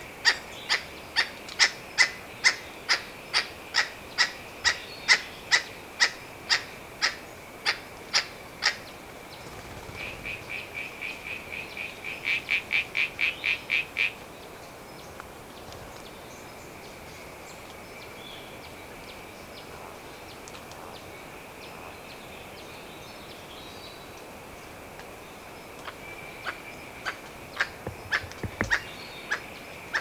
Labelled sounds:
White-throated Toucanet (Aulacorhynchus albivitta)